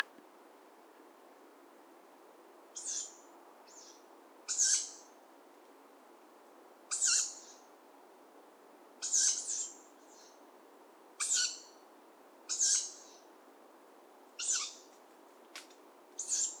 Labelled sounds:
Tawny Owl (Strix aluco)
- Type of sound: begging call
- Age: juvenile
- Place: FFH „Stadtholz in Rheda“ (Rheda-Wiedenbrück, Gütersloh), Germany
- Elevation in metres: 80
- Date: 2023-05-31 22:35